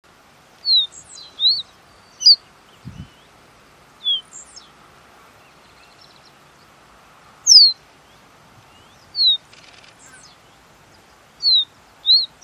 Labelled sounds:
Copper Seedeater (Sporophila bouvreuil)
- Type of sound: song
- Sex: male
- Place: Setor Samambaia, mata seca, perto da UFG-Agronomia, Goiânia-Goiás, Brazil
- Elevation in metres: 750
- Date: 2018-12-08 10:43